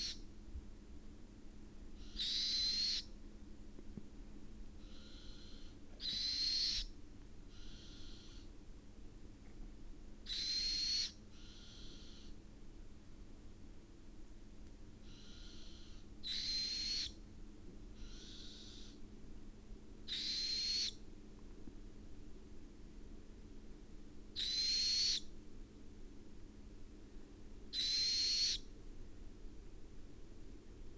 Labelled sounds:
Little Owl (Athene noctua)
- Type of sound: call